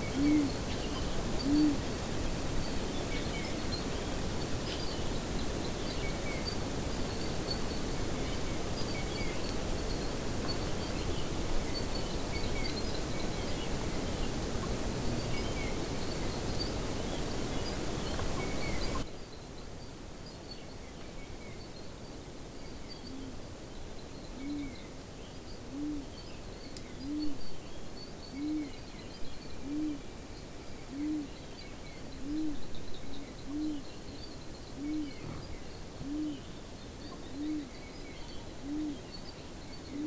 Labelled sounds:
Band-tailed Pigeon (Patagioenas fasciata)
- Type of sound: song